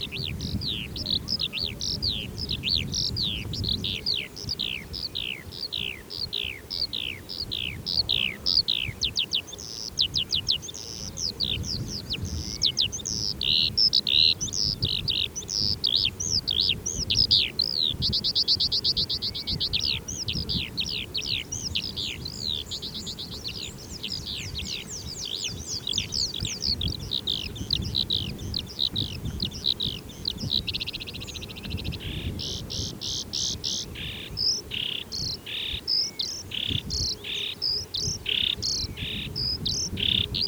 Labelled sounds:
Oriental Skylark (Alauda gulgula)
- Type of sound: song